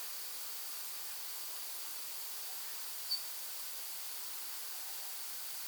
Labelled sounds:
Ortolan Bunting (Emberiza hortulana)
- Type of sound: nocturnal flight call
- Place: Arnhem, Arnhem, Gelderland, Netherlands
- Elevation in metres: 10
- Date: 2017-08-27 22:43